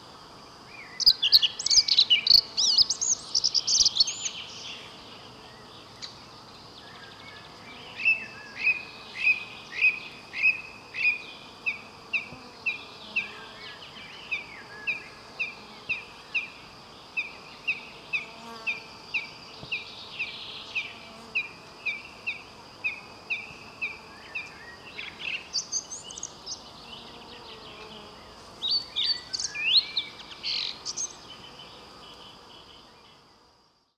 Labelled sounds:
Song Thrush (Turdus philomelos)
- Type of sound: song